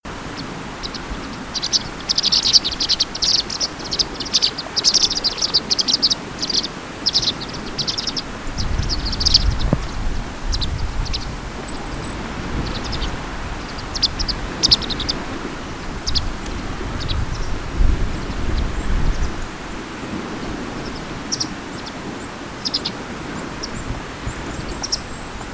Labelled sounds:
White Wagtail (Motacilla alba)
- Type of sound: call
- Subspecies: alba
- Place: Gedser Odde, Gedser Point, most southern point of Scandinavia, Denmark
- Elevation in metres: 8
- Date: 2014-10-11 07:02
- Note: A flock of ca 70 white wagtails had just the nearby field of Sinapis alba (used as a sort of by crop) for night rest - haven't seen this type of habitat used before! Here the entire flock is taking off before sunrise